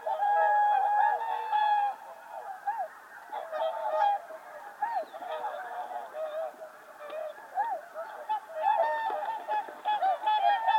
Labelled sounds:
Whooper Swan (Cygnus cygnus)